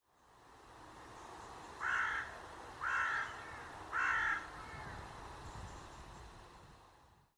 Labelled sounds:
Carrion Crow (Corvus corone)
- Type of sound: flight call
- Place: Margem do Rio Minho, Vila Nova de Cerveira, Viana do Castelo, Portugal
- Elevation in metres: 0
- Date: 2020-08-22 18:02